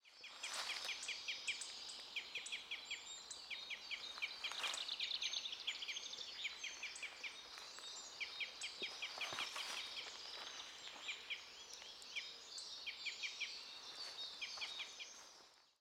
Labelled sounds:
Red Crossbill (Loxia curvirostra)
- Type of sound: call
- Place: Arrondissement Brussel-Hoofdstad (near Uccle), Brussels, Belgium
- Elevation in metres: 130
- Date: 2022-04-10 09:00
- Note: Two Crossbills accompanied by two Hawfinches calling high in the trees. Call type N7 (cf. Martin et al. , 2019) High pass filter (1200Hz, 6dB) Recorded with EM272 microphones + Zoom H5 recorder